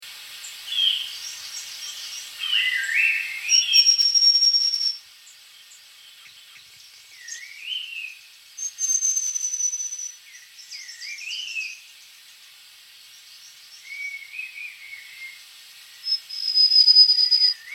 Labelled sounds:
Broad-billed Warbler (Tickellia hodgsoni)
- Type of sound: song
- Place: Myanmar Mount Victoria, Myanmar